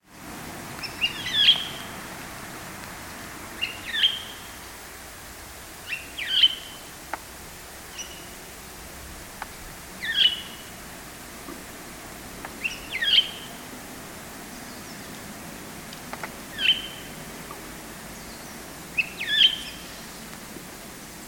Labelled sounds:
Tenerife Blue Chaffinch (Fringilla teydea)
- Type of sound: call
- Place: Isora (near Guía de Isora), Santa Cruz de Tenerife, Canarias, Spain
- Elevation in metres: 1300
- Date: 2018-11-24 12:00
- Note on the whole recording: Pine tree forest